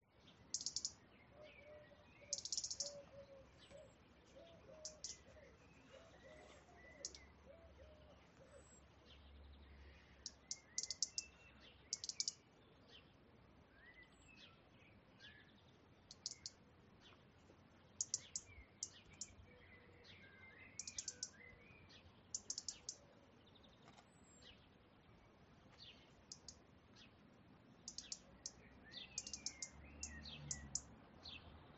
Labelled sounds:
European Robin (Erithacus rubecula)
- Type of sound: call
- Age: adult
- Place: Arrondissement de Chartres (near Saint-Prest), Eure-et-Loir, Centre-Val de Loire, France
- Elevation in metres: 130
- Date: 2021-05-17 10:54